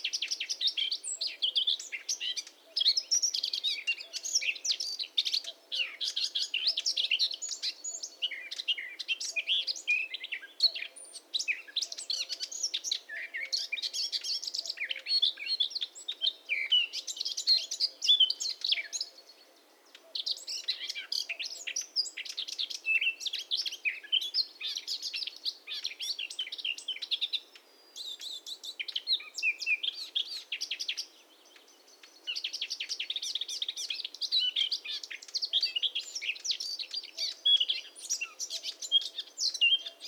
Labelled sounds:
Eurasian Blackcap (Sylvia atricapilla)
- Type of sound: song